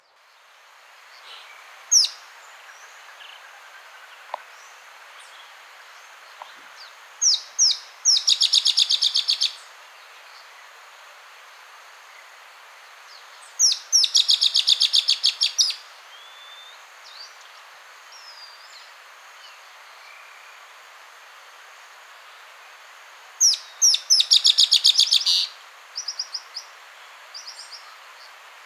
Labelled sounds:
Social Flycatcher (Myiozetetes similis)
- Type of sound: song
- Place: Vereda la Victoria hacia Bello Horizonte, Tamara, Casanare, Colombia
- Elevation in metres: 550
- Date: 2015-03-25 08:05